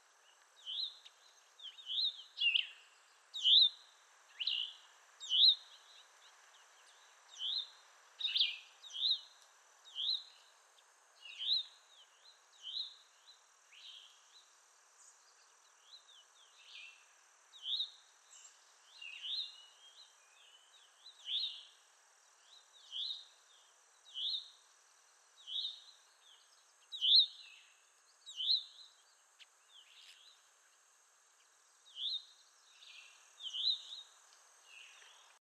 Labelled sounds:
Hutton's Vireo (Vireo huttoni)
- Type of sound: song